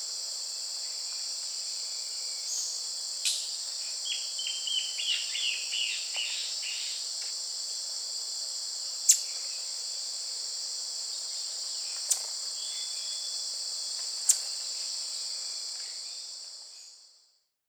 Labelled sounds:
Green-and-gold Tanager (Tangara schrankii)
- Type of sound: call